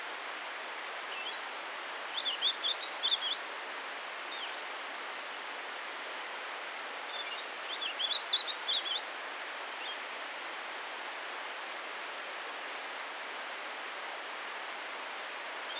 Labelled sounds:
Brown-capped Vireo (Vireo leucophrys)
- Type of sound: song